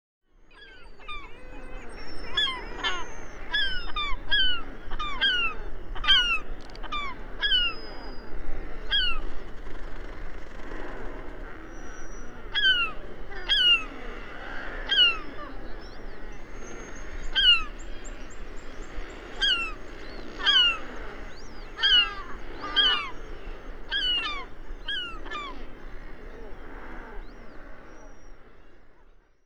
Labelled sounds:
Glaucous Gull (Larus hyperboreus)
- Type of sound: alarm call, flight call
- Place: Svalbard, Norway
- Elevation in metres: 20
- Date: 2007-07-08 21:30